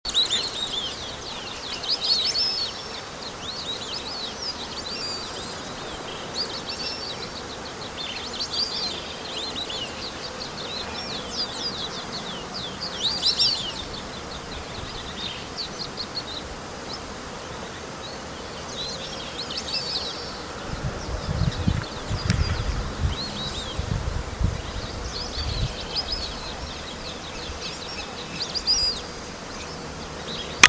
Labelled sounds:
White-faced Whistling Duck (Dendrocygna viduata)
- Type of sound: call, song
- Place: Lavras, Lavras, Minas Gerais, Brazil
- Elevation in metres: 750
- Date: 2015-01-08 09:50